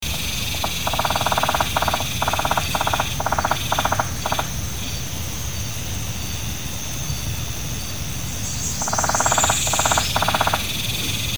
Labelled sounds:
Scaled Piculet (Picumnus squamulatus)
- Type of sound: picoteo
- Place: Guáquira, San Felipe, Yaracuy, Venezuela
- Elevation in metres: 110
- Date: 2016-11-16 08:09
- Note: Interior del bosque húmedo